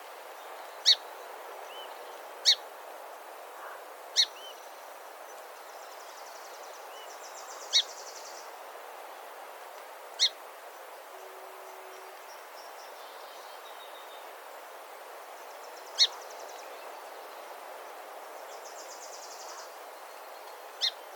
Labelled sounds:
Song Sparrow (Melospiza melodia)
- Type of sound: call
- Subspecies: gouldii
- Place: Half Moon Bay, San Mateo County, California, United States
- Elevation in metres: 10
- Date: 2020-06-21 07:00
- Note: "chimp" call